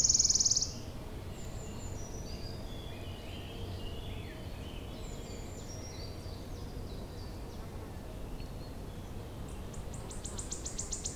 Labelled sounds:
Wood Warbler (Phylloscopus sibilatrix)
- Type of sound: song